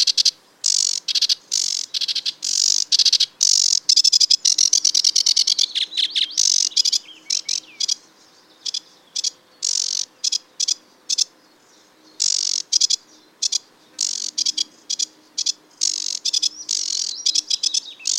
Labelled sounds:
Sedge Warbler (Acrocephalus schoenobaenus)
- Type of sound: song